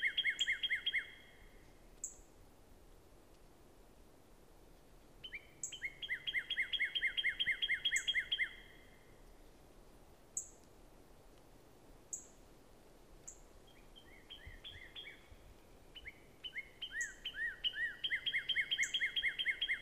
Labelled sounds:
Northern Cardinal (Cardinalis cardinalis)